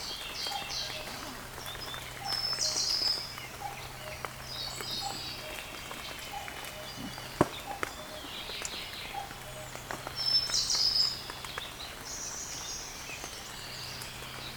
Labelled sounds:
Tristram's Bunting (Emberiza tristrami)
- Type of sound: song